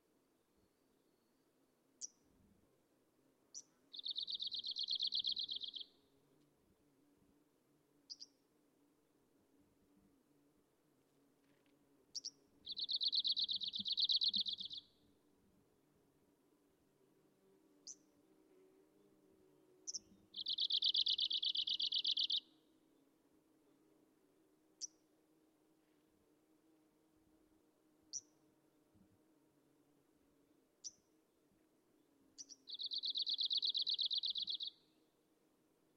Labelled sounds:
Arctic Warbler (Phylloscopus borealis)